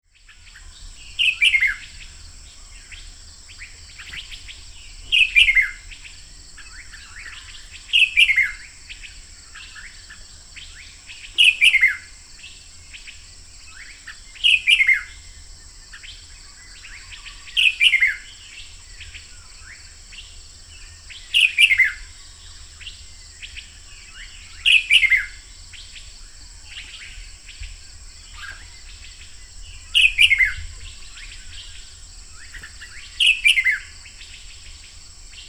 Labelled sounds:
Red-whiskered Bulbul (Pycnonotus jocosus)
- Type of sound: song
- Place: Upper Tendu Forest M, Jalpaiguri, West Bengal, India
- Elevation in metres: 180
- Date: 2018-05-05 06:00
- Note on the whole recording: Recorded from the balcony of forest rest house of Chapramari Wildlife Sanctuary. Bird was within handshaking distance